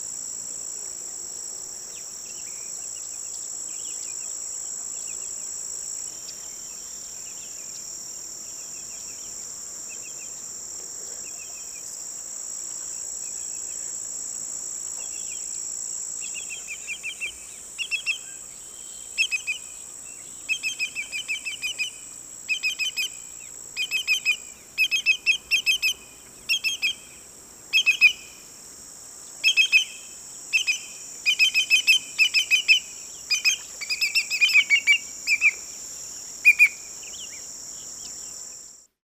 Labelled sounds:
Greater Yellowlegs (Tringa melanoleuca)